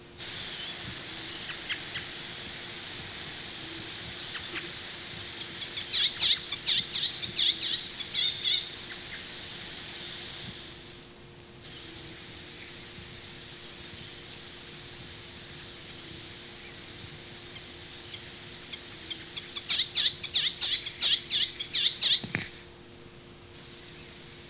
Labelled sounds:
Grass-green Tanager (Chlorornis riefferii)
- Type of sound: song